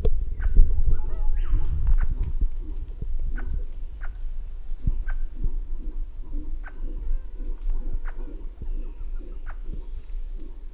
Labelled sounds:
White-tailed Trogon (Trogon chionurus)
- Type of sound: song